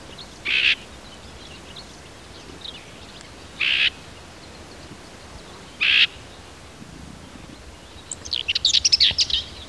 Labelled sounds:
Common Whitethroat (Curruca communis)
- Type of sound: call, song
- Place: Monte Labbro, Arcidosso, Grosseto, Italy
- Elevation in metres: 750
- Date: 2005-04-30 10:00